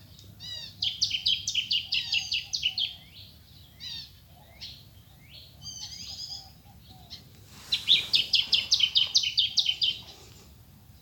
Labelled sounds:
Lemon-bellied Flyrobin (Microeca flavigaster)
- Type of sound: song